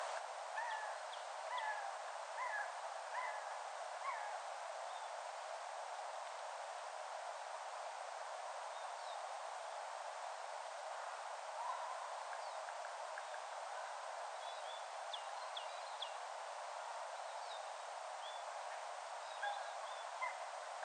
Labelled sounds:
Eurasian Jay (Garrulus glandarius)
- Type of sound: call
- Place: Siebentischwald, Augsburg, Bavarian Swabia, Bavaria(katta 1), Germany
- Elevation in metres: 500
- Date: 2016-02-13 14:00